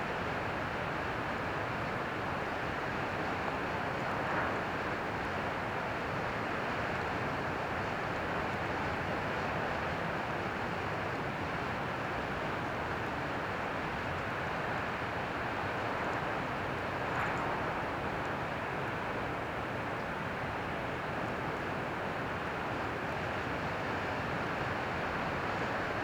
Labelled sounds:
Grey Heron (Ardea cinerea)
- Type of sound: nocturnal flight call